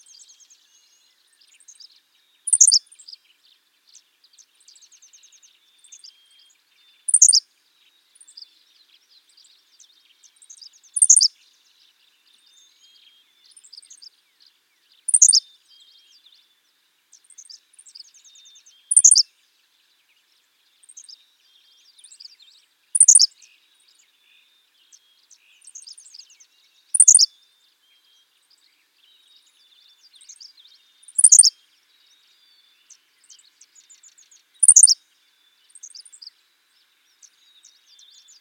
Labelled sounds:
Henslow's Sparrow (Centronyx henslowii)
- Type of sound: song